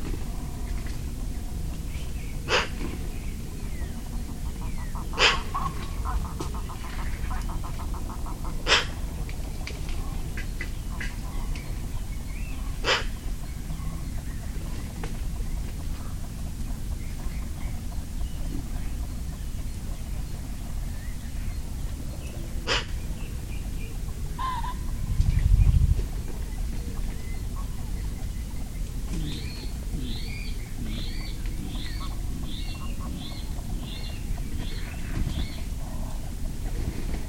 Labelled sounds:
Water Rail (Rallus aquaticus)
- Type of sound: call